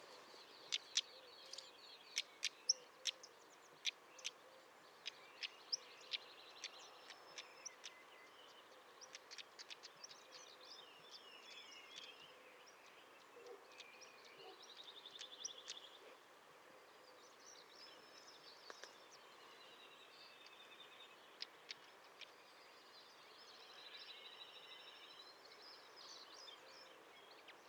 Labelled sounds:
European Stonechat (Saxicola rubicola)
- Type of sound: call
- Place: Saint-Pierre, Jura, Bourgogne-Franche-Comté, France
- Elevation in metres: 850
- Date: 2021-03-26 07:30